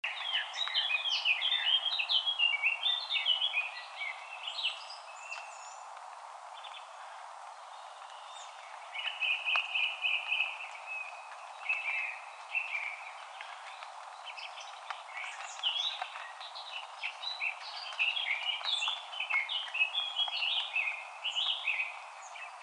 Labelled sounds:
Song Thrush (Turdus philomelos)
- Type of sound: song
- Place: Augsburg, Augsburger Stadtwald, Haunstetter Geräumt -dohei, Germany
- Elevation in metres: 500
- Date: 2016-06-25 19:00